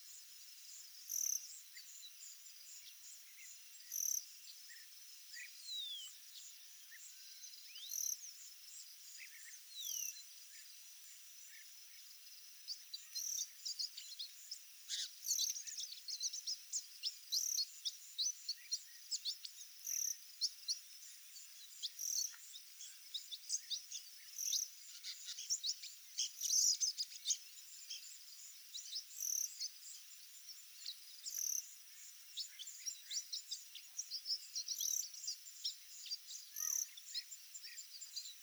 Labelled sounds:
Pin-tailed Whydah (Vidua macroura)
- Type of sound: song